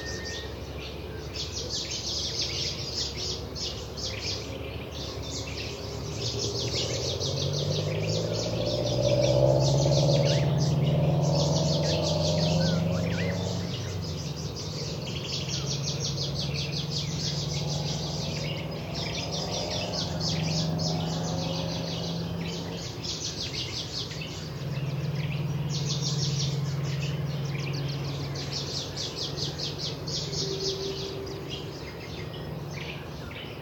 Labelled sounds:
Red-headed Myzomela (Myzomela erythrocephala)
- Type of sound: song